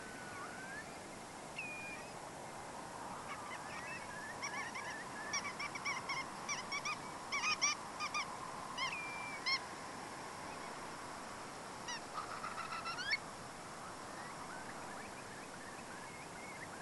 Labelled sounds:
Bar-tailed Godwit (Limosa lapponica)
- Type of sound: nocturnal flight call
- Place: Ballycotton, County Cork, Ireland
- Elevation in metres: 0
- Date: 2022-09-01 02:00